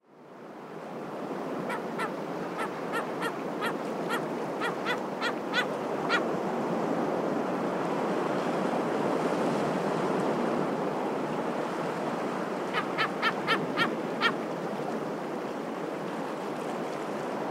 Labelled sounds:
Heermann's Gull (Larus heermanni)
- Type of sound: call
- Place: California, San Luis Obispo County, Montaña de Oro State Park, United States
- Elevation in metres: 0
- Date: 2017-08-05 17:45
- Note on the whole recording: About 15 to 20 Heermann’s Gulls were feeding and calling in a small inlet protected from the waves by an up cropping of rocks. Most calls were like those at the beginning: a repetitive nasal ha ha ha… Several calls sounded like a quick “e-ow” ( 2:14.7 , 3:43.5 , and a bark-like call 7:01.0 ). Another call was a drawn out “eee-owp” ( 5:55.5 , 6:31.0 , 8:16.5 ) . Not sure about some ( 9:47.0 , 9:58.5 ), and at the end possibly Western Gull calls (11:06.0 ). I’ve included the Whimbrel ( at 10:29.0 ) here and as a separate entry XC382380. I’m not sure about several high frequency calls that all seem related: a thin single note “see-u” ( 0:39.0 , 0:57.5 , 6:06.5 , 6:48.5 ), some two note “see-wee” and 3 note “see-a-wee” ( 2:04.0 , 2:12.0 , 2:46.0 , 2:56.5 , 3:56.5 , 4:34.5 ). Other species present: Willet, Marbled Godwits, Semipalmated Plovers. Recorded with iPhone, and an iXY Rode mic